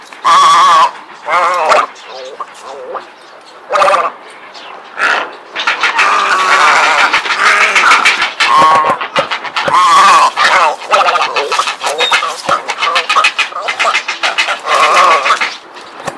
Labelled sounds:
Little Egret (Egretta garzetta)
- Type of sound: alarm call, call, flight call, various calls
- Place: Saintes-Maries-de-la-Mer, Bouches-du-Rhône, Provence-Alpes-Côte d'Azur, France
- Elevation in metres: 0
- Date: 2017-04-15 10:00